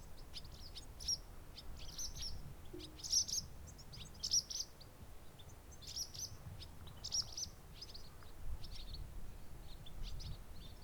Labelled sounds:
Barn Swallow (Hirundo rustica)